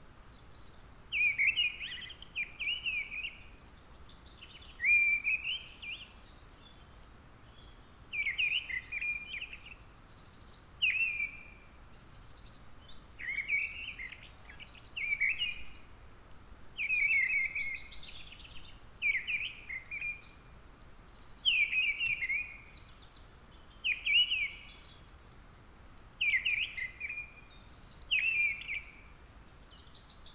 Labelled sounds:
Mistle Thrush (Turdus viscivorus)
- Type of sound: song